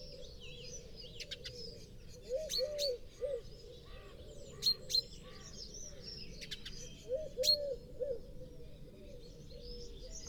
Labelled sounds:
Eurasian Tree Sparrow (Passer montanus)
- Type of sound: call